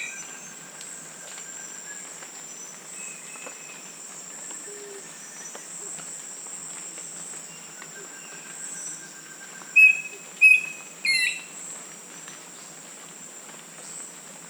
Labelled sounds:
Chestnut-backed Antbird (Poliocrania exsul)